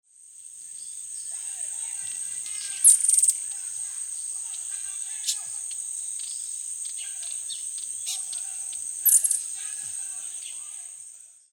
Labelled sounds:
Rufous-tailed Hummingbird (Amazilia tzacatl)
- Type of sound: scold
- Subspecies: jucunda
- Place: Esmeraldas: Playa de Oro, village and vicinity, Río Santiago, Ecuador
- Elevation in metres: 60
- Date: 1996-08-25